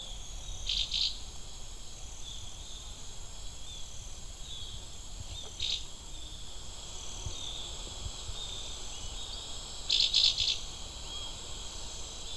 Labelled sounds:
Golden-sided Euphonia (Euphonia cayennensis)
- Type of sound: call
- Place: Presidente Figueiredo area, Amazonas, Brazil
- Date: 2006-07-18 09:00
- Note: ID certainty 100%. (Archiv. tape 392 side A track 4 seq. B)